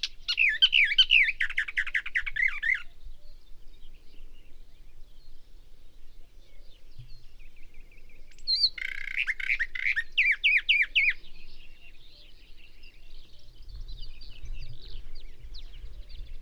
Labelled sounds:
Eastern Orphean Warbler (Curruca crassirostris)
- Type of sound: song